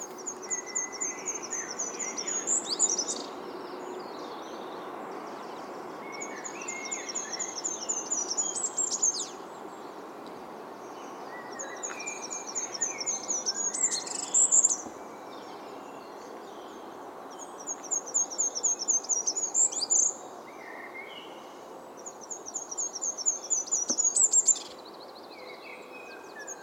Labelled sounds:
Goldcrest (Regulus regulus)
- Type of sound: song
- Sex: male
- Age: adult
- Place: Villebon-sur-Yvette, Essonne, Île-de-France, France
- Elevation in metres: 70
- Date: 2021-05-29 06:00